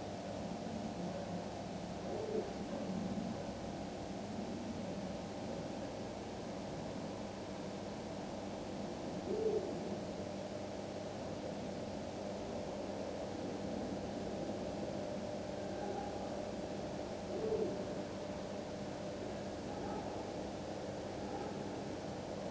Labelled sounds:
Eurasian Eagle-Owl (Bubo bubo)
- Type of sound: nocturnal flight call